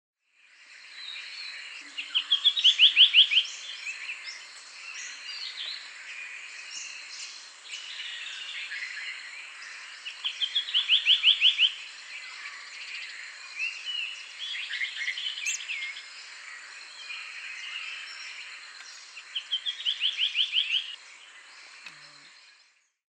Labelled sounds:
Black-headed Cuckooshrike (Lalage melanoptera)
- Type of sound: song
- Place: Chinnar Wildlife Sanctuary--Chinnar, Tiruppur County, Tamil Nadu, India
- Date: 2017-04-16 8:00